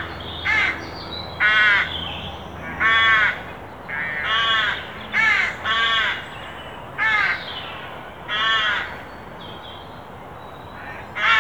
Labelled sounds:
Rook (Corvus frugilegus)